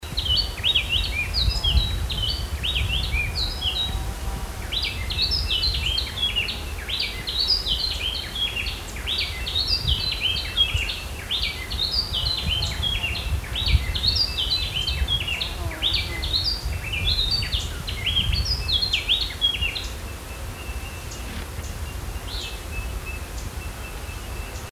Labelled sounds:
Hermit Wood Wren (Henicorhina anachoreta)
- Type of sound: song
- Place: Magdalena: San Lorenzo ridge, Sierra Nevada de Santa Marta, Colombia
- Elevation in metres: 2580
- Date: 2007-02-06 07:30
- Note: Humid forest. Krabbe (2008) cut 3. Tape reference: B 42-45